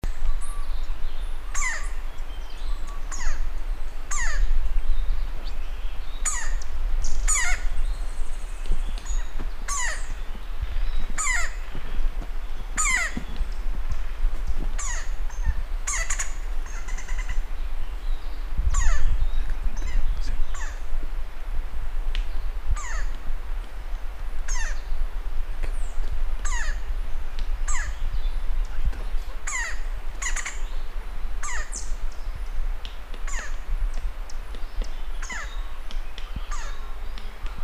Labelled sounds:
Powerful Woodpecker (Campephilus pollens)
- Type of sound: call?
- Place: 00 Colombia Huila, Municicpio Teruel, Vereda Corrales, Las Nubes
- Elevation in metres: 2470
- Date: 2010-02-15